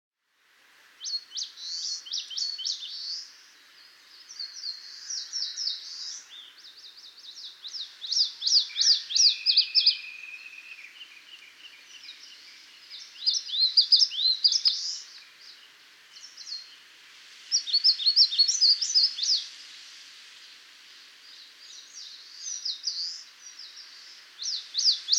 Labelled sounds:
Eastern Crowned Warbler (Phylloscopus coronatus)
- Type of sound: song
- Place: Lake Furen area, Hokkaido, Japan
- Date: 2015-06-03 12:00